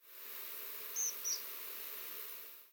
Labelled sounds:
Tree Pipit (Anthus trivialis)
- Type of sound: nocturnal flight call
- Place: Bardanac (near Pessac), Gironde, Nouvelle-Aquitaine, France
- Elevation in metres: 30
- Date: 2021-08-20 05:00